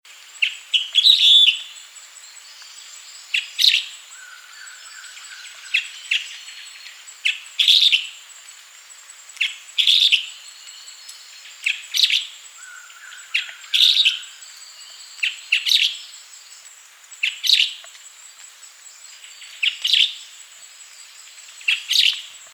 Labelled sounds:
Malagasy Bulbul (Hypsipetes madagascariensis)
- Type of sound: song
- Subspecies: madagascariensis
- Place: Ankarafantsika Nature Reserve, plateau, Madagascar
- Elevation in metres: 150
- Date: 2012-10-19